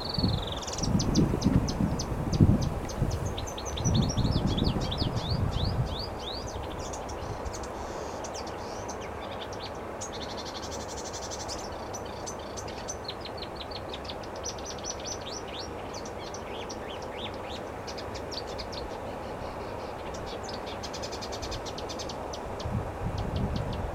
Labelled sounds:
Marsh Warbler (Acrocephalus palustris)
- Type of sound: song